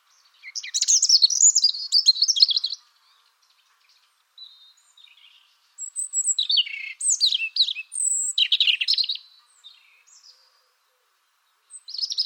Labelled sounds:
European Robin (Erithacus rubecula)
- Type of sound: song